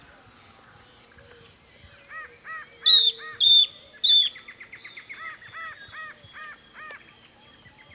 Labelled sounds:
Rufous Casiornis (Casiornis rufus)
- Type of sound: song?
- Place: Pantanal, Pixaim area, Mato Grosso, Brazil
- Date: 2005-07-31 07:30
- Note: ID certainty 100%. (Archiv. tape 378 side B track 26 seq. A)